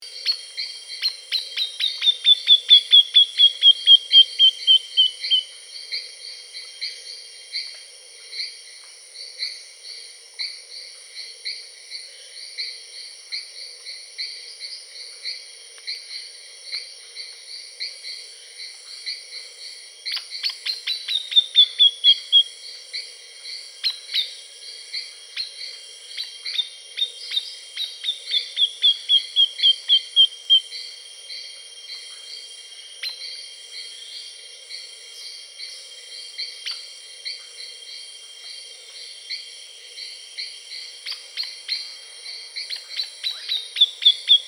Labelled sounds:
Black-tailed Leaftosser (Sclerurus caudacutus)
- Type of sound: song
- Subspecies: pallidus
- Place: Cristalino Jungle Lodge, MT, Brazil
- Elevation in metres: 250
- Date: 2009-10-05 17:20